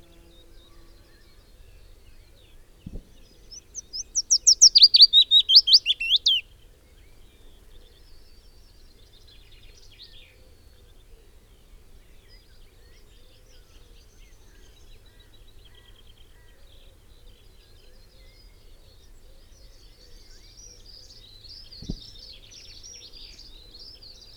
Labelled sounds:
Willow Warbler (Phylloscopus trochilus)